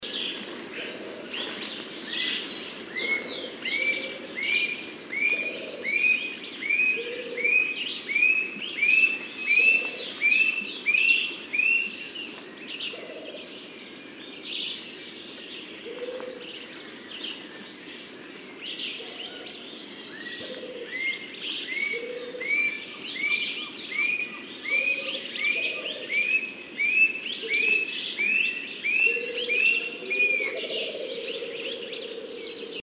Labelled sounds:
Grey-hooded Attila (Attila rufus)
- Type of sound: song
- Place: Parque do Zizo, Sao Paulo state, Brazil
- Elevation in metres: 700
- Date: 2006-11-10 05:30